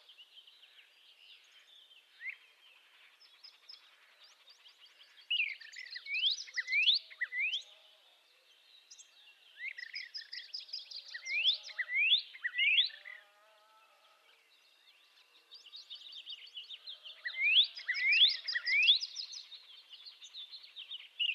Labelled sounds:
Pyrrhuloxia (Cardinalis sinuatus)
- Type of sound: song